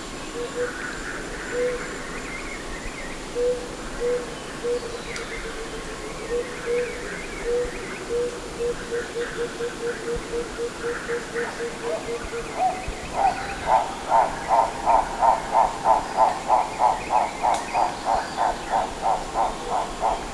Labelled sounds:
Fischer's Turaco (Tauraco fischeri)
- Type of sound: song